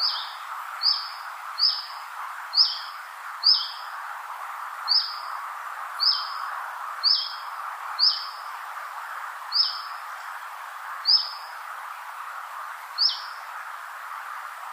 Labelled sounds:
Common Chiffchaff (Phylloscopus collybita)
- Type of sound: call